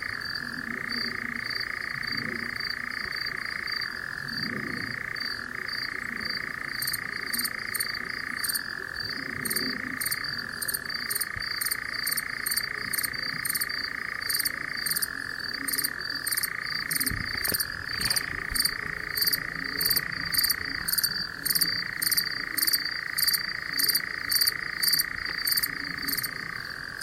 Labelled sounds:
European Nightjar (Caprimulgus europaeus)
- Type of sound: song